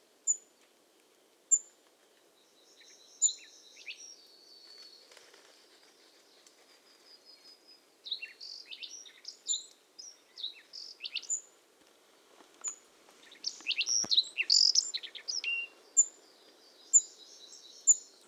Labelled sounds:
Black-faced Bunting (Emberiza spodocephala)
- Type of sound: song